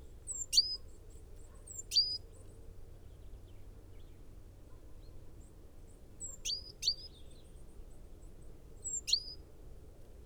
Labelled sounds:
Great Tit (Parus major)
- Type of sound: song